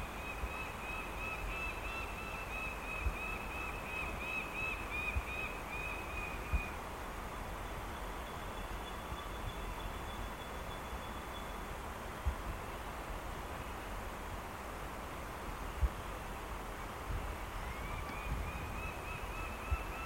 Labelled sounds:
Lanner Falcon (Falco biarmicus)
- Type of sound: call